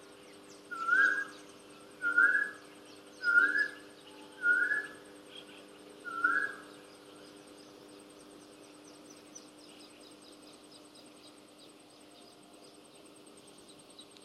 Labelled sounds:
Asian Koel (Eudynamys scolopaceus)
- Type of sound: song